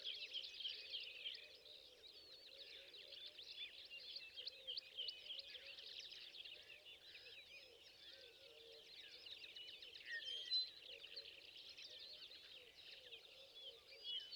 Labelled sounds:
Dupont's Lark (Chersophilus duponti)
- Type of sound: call